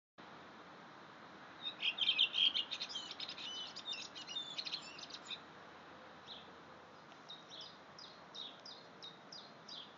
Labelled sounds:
Redwing (Turdus iliacus)
- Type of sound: song
- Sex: male
- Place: Post Office (near Vidlin), Shetland Islands, Scotland, United Kingdom
- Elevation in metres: 20
- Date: 2018-05-18 10:34
- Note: Unmodified recording of song by presumed migrant, followed by Chiffchaff